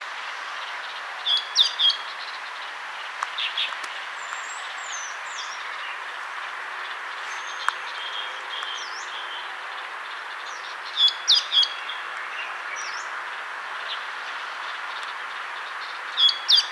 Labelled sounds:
Black Bulbul (Hypsipetes leucocephalus)
- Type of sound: song
- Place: 南竿流動動物收容中心, Taiwan
- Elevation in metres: 50
- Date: 2022-04-19 08:00